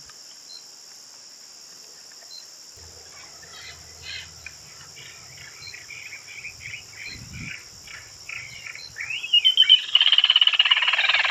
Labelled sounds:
Grey-breasted Crake (Laterallus exilis)
- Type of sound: song